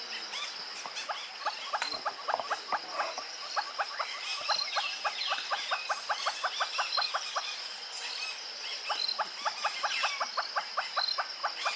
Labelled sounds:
Northern Red-billed Hornbill (Tockus erythrorhynchus)
- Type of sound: call
- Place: Vilima Vitatu, Babati Rural, Manyara Region, Tanzania
- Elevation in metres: 1000
- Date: 2024-04-03 07:15